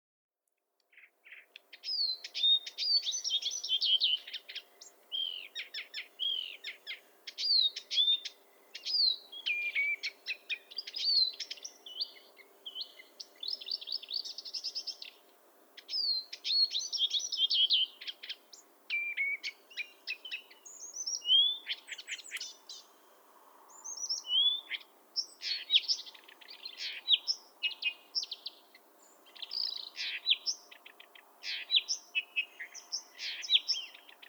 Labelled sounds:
Blyth's Reed Warbler (Acrocephalus dumetorum)
- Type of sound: song
- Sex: male
- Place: Fet, Akershus, Norway
- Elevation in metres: 150
- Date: 2014-06-25 00:25